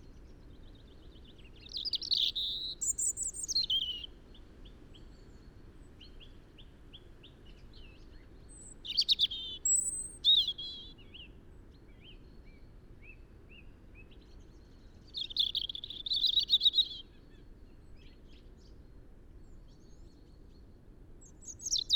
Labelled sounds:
European Robin (Erithacus rubecula)
- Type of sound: song